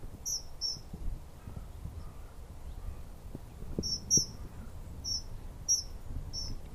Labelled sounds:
Dunnock (Prunella modularis)
- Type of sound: call
- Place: Guilers, Finistère, Bretagne, France
- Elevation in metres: 40
- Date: 2017-11-25 10:00